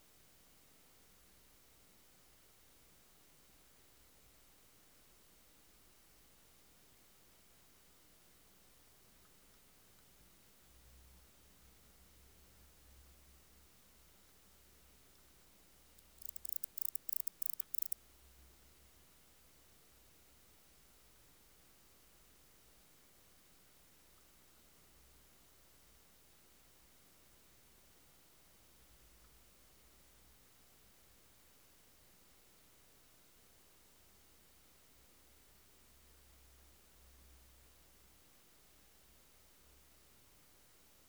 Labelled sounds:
Balkan Saw Bush-cricket (Barbitistes yersini)
- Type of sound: calling song